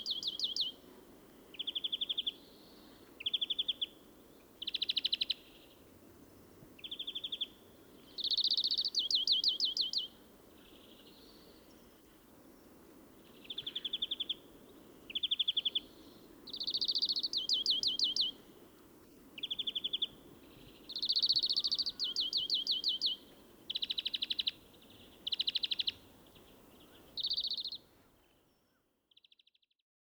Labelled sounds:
European Greenfinch (Chloris chloris)
- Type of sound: song